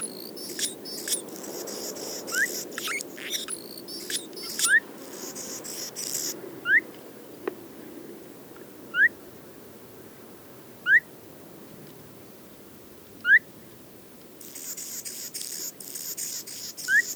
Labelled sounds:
Anna's Hummingbird (Calypte anna)
- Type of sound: song